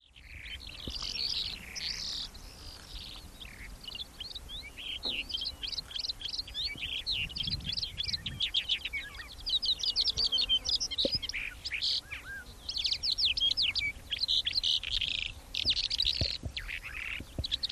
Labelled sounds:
Calandra Lark (Melanocorypha calandra)
- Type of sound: song
- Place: Kakheti, Georgia
- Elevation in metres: 650
- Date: 2016-05-28 18:00
- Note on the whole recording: Audacity (Normalisation)